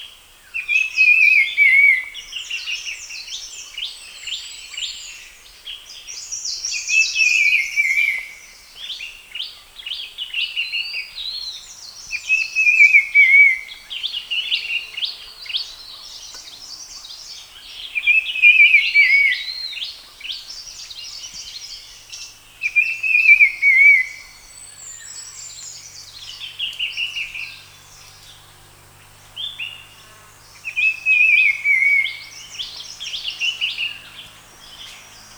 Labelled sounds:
Spectacled Barwing (Actinodura ramsayi)
- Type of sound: song